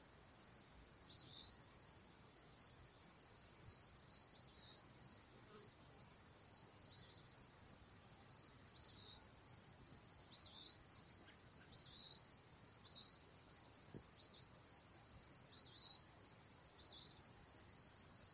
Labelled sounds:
Eastern Phoebe (Sayornis phoebe)
- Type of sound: call, song
- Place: Saint-Amable (near Sainte-Julie), Lajemmerais, Québec, Canada
- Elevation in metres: 30
- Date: 2019-08-18 16:45